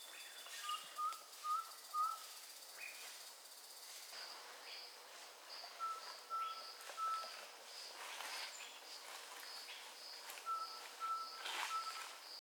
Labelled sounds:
Subtropical Pygmy Owl (Glaucidium parkeri)
- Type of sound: song